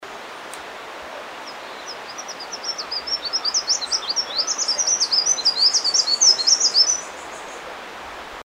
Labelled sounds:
Collared Whitestart (Myioborus torquatus)
- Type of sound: song
- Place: Sevegre Lodge, San Gerardo de Dota, Costa Rica
- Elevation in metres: 2200
- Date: 2014-01-19 08:00